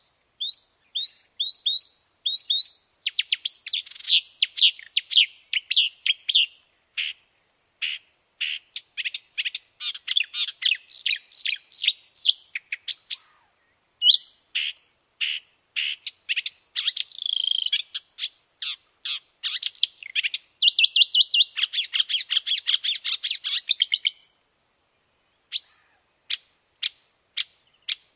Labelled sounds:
Marsh Warbler (Acrocephalus palustris)